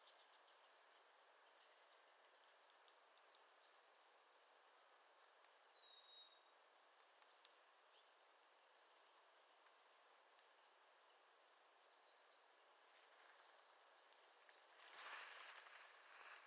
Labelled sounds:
Eared Quetzal (Euptilotis neoxenus)